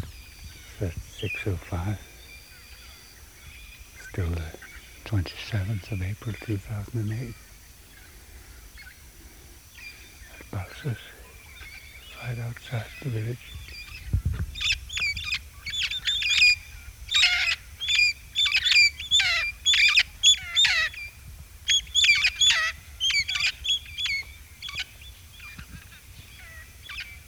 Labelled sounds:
Red-lored Amazon (Amazona autumnalis)
- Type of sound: call